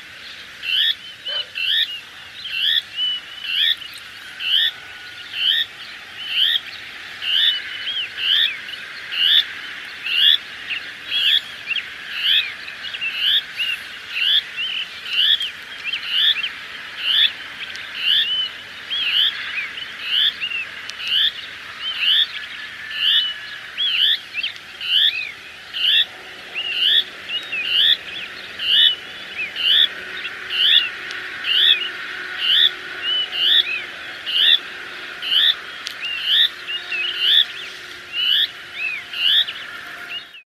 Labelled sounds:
Dusky Tapaculo (Scytalopus fuscus)